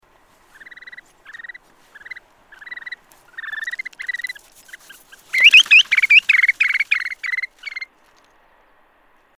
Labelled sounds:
White-bellied Seedsnipe (Attagis malouinus)
- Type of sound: call
- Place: Garibaldi Pass, Tierra del Fuego, Argentina
- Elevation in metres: 640
- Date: 2011-11-01 14:00